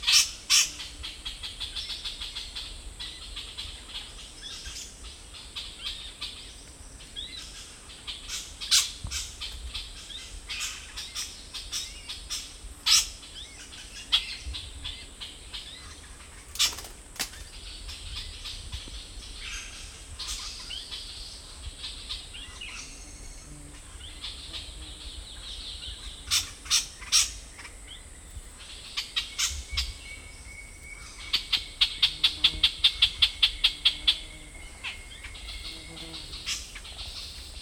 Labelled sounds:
Ochraceous Bulbul (Alophoixus ochraceus)
- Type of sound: call